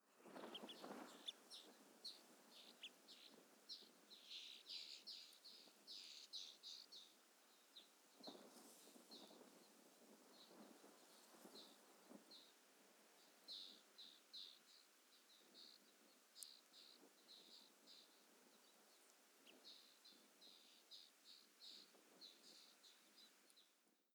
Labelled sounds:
Grey-crowned Rosy Finch (Leucosticte tephrocotis)
- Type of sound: call
- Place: Unorganized Yukon (near Destruction Bay), Yukon, Yukon, Canada
- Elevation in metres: 1600
- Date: 2019-07-18 07:00